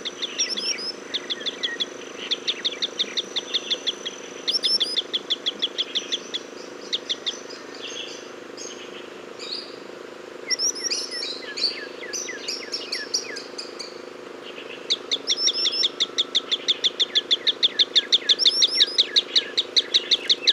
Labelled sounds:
Green Sandpiper (Tringa ochropus)
- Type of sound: call